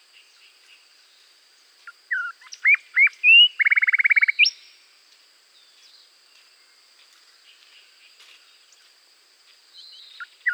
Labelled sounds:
Sinaloa Wren (Thryophilus sinaloa)
- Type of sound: song